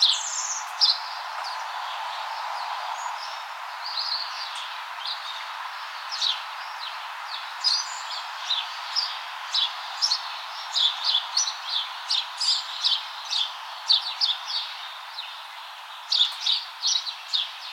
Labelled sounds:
House Sparrow (Passer domesticus)